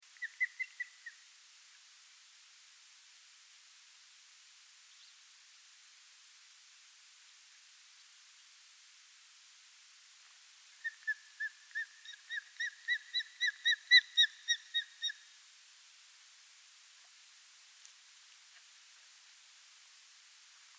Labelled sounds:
Western Osprey (Pandion haliaetus)
- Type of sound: call
- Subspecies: carolinensis
- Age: adult
- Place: Estero El Cardon, Laguna San Ignacio, Baja California Sur, Mexico
- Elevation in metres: 0
- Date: 2021-04-23 12:10
- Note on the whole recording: adult on a nest with a large, not fully fledged juvenile on a nest on top of a trailer, another adult on a nearby roof; perhaps agitaated at my presence, but these birds live with people, so ?